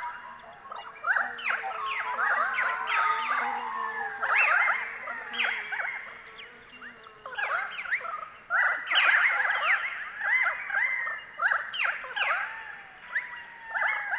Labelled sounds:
Pied Currawong (Strepera graculina)
- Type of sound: song